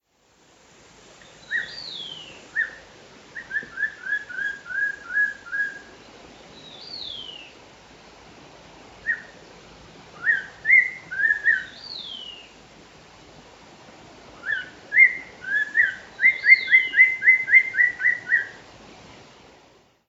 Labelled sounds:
Chestnut-hooded Laughingthrush (Pterorhinus treacheri)
- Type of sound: song
- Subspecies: treacheri
- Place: Gunung Alab Resort, Crocker Range NP, Sabah, Borneo, Malaysia
- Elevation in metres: 1600
- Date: 2016-06-29 07:10
- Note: Mobile phone recording. High-pass filter. Ssp inferred from location